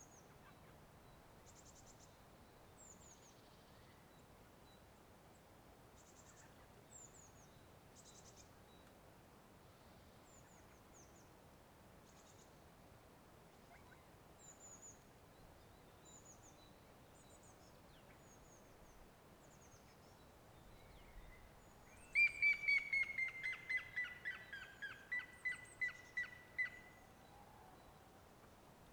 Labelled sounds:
Grey-headed Woodpecker (Picus canus)
- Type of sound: song